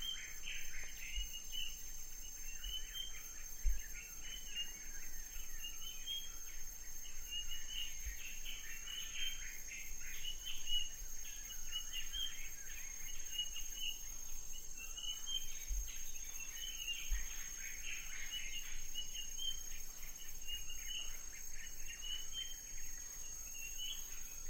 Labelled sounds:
White-starred Robin (Pogonocichla stellata)
- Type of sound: song